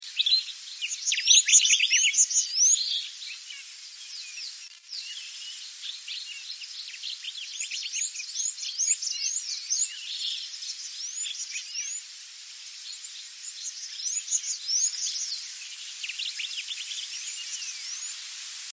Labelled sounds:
Grey Penduline Tit (Anthoscopus caroli)
- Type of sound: song
- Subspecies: hellmayri
- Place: Mkuze Game Reserve, South Africa
- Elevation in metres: 200
- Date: 2010-01-03 11:43